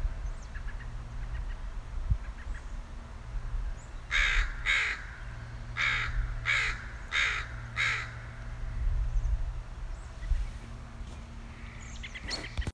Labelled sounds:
American Crow (Corvus brachyrhynchos)
- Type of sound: call